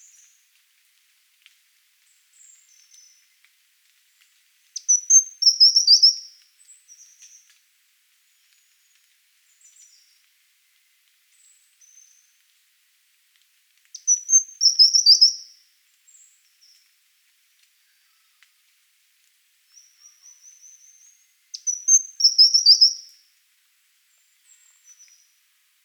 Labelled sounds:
Taiwan Cupwing (Pnoepyga formosana)
- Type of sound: song